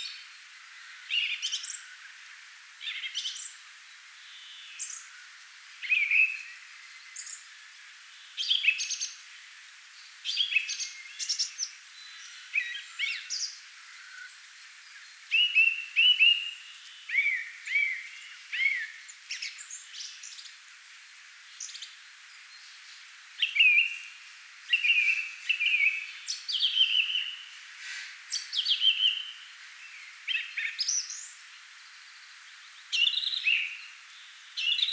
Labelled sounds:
Song Thrush (Turdus philomelos)
- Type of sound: song